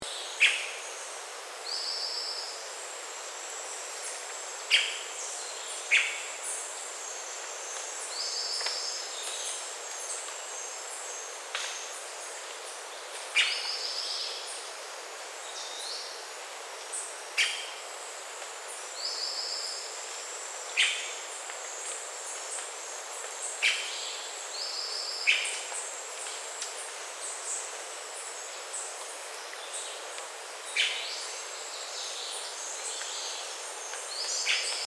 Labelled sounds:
Red-rumped Cacique (Cacicus haemorrhous)
- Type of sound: call
- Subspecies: haemorrhous
- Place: 5km west of San Isidro, Bolivar, Venezuela
- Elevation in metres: 170
- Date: 2008-07-10 09:40